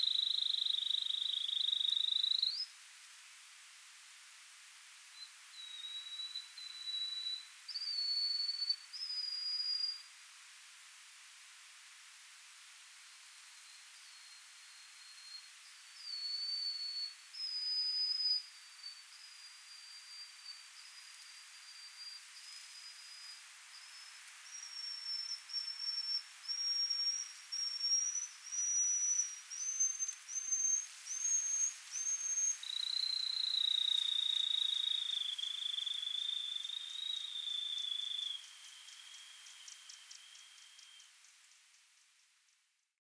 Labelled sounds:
Yellow-bellied Bush Warbler (Horornis acanthizoides)